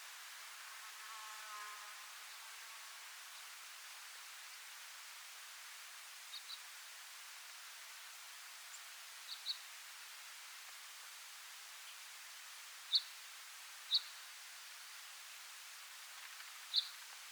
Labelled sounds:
Grey Thrasher (Toxostoma cinereum)
- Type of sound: song